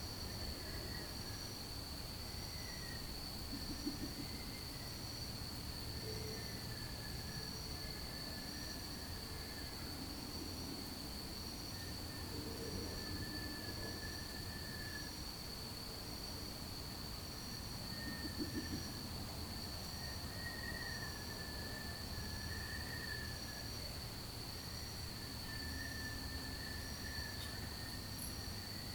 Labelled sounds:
Spectacled Owl (Pulsatrix perspicillata)
- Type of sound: song